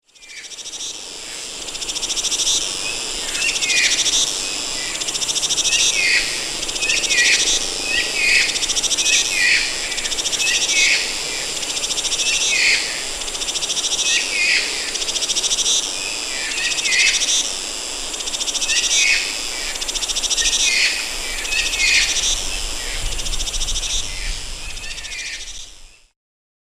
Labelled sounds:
White-winged Magpie (Urocissa whiteheadi)
- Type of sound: call
- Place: Lo Xo pass, Vietnam
- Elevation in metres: 1600